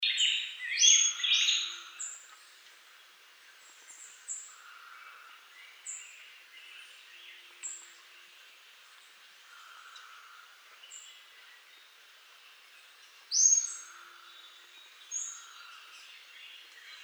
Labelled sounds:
Yellowish Flycatcher (Empidonax flavescens)
- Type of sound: call
- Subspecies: salvini
- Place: Campamento El Triunfo, Chiapas, Mexico
- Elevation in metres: 1900
- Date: 2015-03-24 08:11
- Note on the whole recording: a male position note louder and clearer, a female position note poorly defined (more distant); 2nd recording of these individuals